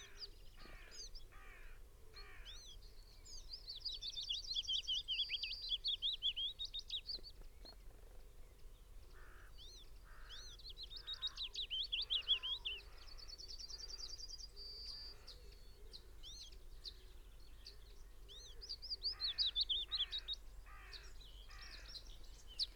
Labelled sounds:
Willow Warbler (Phylloscopus trochilus)